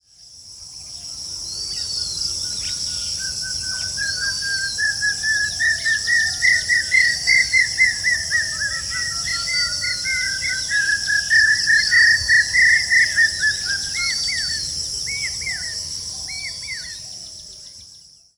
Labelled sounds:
Common Hawk-Cuckoo (Hierococcyx varius)
- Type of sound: call
- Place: Tetulia Upazila, Panchagarh, Rajshahi Division, Bangladesh
- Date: 2015-06-16 06:30